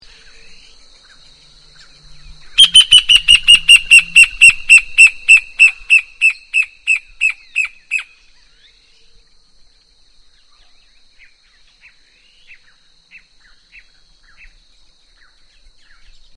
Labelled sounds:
Pale-legged Hornero (Furnarius leucopus)
- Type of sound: song
- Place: Pantanal Wildlife Center, MT, Brazil
- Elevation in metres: 110
- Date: 2011-09-04 06:05
- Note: Typical, natural song from a single bird. Habitat is gallery forest amid tropical deciduous woodland